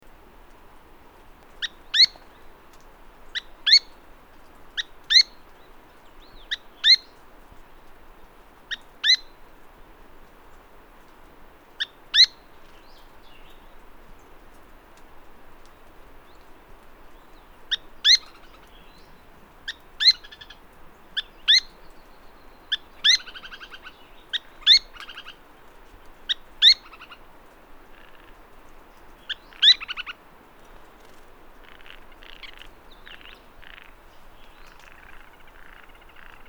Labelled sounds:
Apurimac Spinetail (Synallaxis courseni)
- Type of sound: song
- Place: Bosque Ampay, Apurimac, Peru
- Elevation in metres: 3400
- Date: 2011-03-26 11:20
- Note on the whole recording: natural vocalization; two call types from a second bird in the background